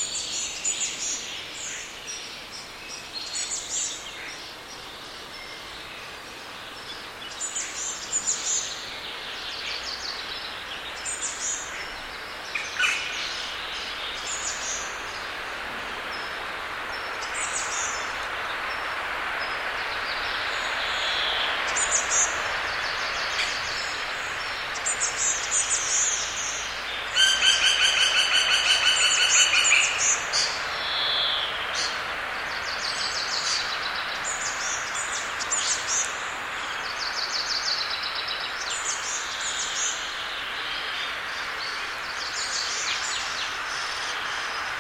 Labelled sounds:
Black Woodpecker (Dryocopus martius)
- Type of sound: song